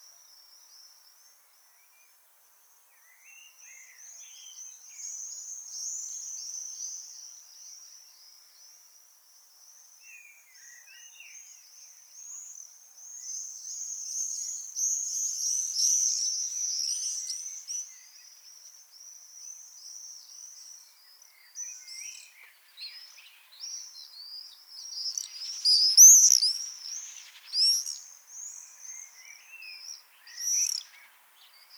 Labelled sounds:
Common Swift (Apus apus)
- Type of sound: flight call